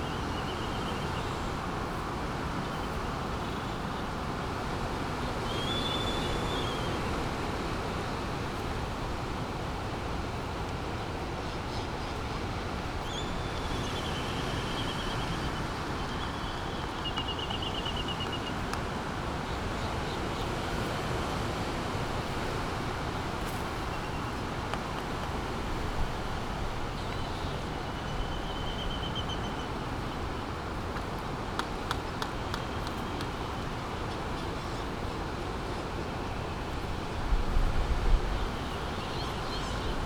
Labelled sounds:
Laysan Albatross (Phoebastria immutabilis)
- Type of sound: display